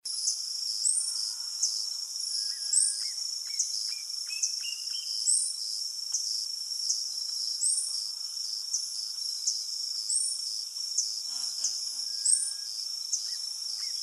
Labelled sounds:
Paradise Tanager (Tangara chilensis)
- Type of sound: dawn song
- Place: Parque Estadual Chandless, Santa Rosa do Purus, Acre, Brazil
- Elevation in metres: 260
- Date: 2008-08-03 7:06
- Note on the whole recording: DCB 622-4a